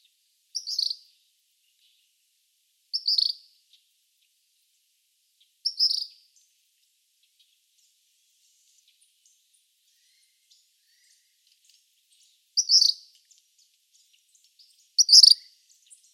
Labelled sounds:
Grey Kingbird (Tyrannus dominicensis)
- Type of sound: call
- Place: Rabo de Gato, Independencia, Dominican Republic
- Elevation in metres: 400
- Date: 2016-03-16 09:30